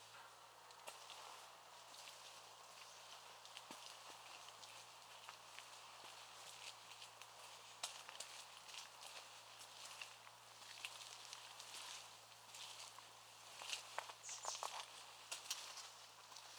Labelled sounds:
Eurasian Wren (Troglodytes troglodytes)
- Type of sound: song